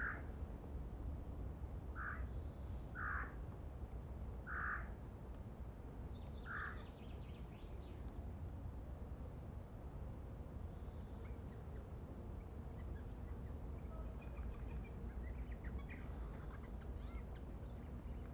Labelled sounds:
Eurasian Jay (Garrulus glandarius)